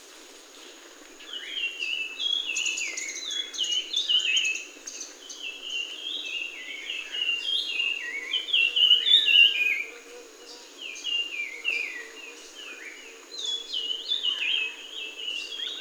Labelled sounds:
Brown-cheeked Fulvetta (Alcippe poioicephala)
- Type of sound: call